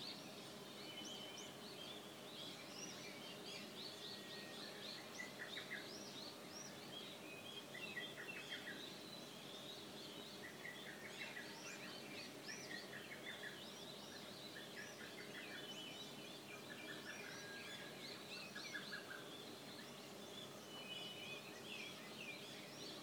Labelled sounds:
Lesser Cuckoo (Cuculus poliocephalus)
- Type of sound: song